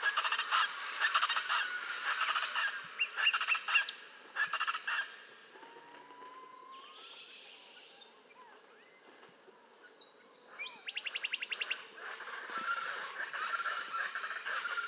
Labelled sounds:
Rufous-bellied Chachalaca (Ortalis wagleri)